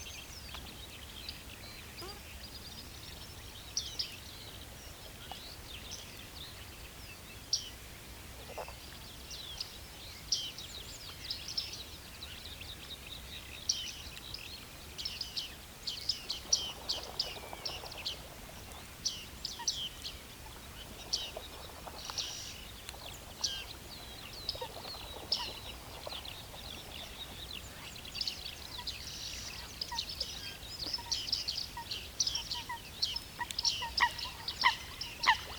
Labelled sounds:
Bearded Reedling (Panurus biarmicus)